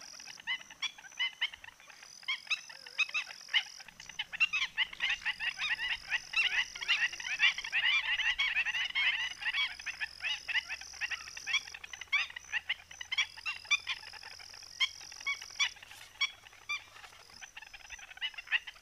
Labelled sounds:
Black-winged Stilt (Himantopus himantopus)